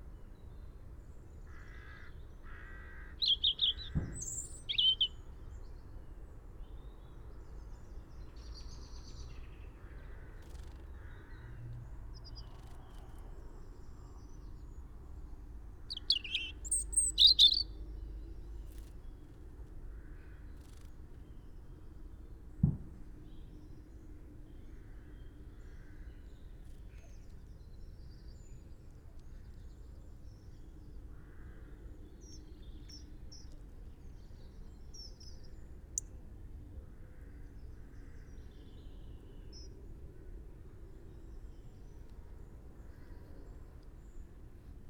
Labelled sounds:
European Robin (Erithacus rubecula)